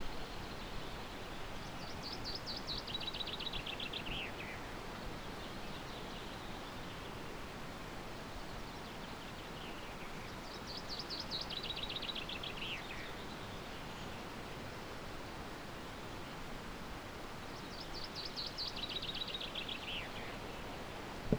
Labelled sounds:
Common Chaffinch (Fringilla coelebs)
- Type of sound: song
- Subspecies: moreletti
- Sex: male
- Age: adult
- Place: Casas da Cascata, Portugal
- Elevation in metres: 70
- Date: 2023-05-21 08:26